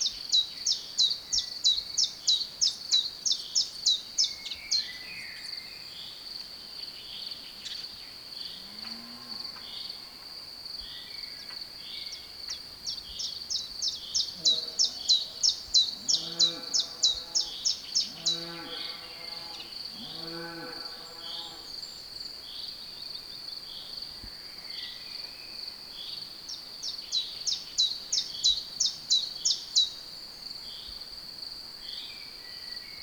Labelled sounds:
Common Chiffchaff (Phylloscopus collybita)
- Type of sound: song